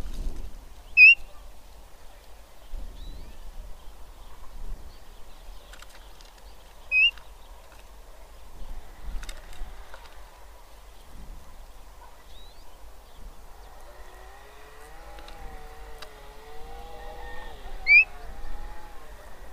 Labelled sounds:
Black-winged Kite (Elanus caeruleus)